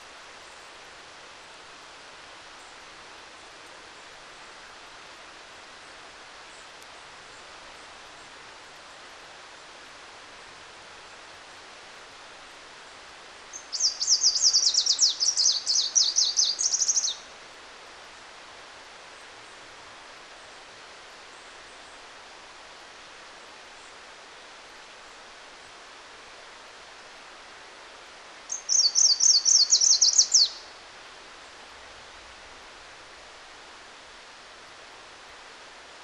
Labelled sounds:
Greenish Warbler (Phylloscopus trochiloides)
- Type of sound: song